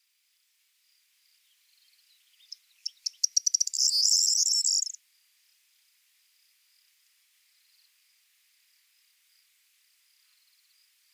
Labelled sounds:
Corn Bunting (Emberiza calandra)
- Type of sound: song
- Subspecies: buturlini
- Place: Talasskiy Alatau mountains, South Kazakhstan province, Kazakhstan
- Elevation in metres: 1700
- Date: 2012-05-09 09:30